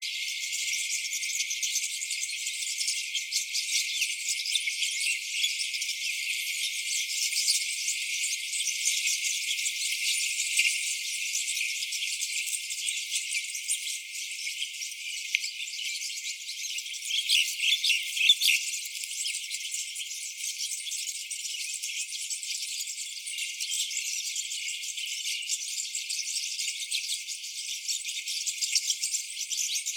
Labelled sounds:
Rosy Starling (Pastor roseus)
- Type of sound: call, song
- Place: Tashkent, Tashkent Province, Uzbekistan
- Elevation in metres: 440
- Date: 2014-05-06 14:00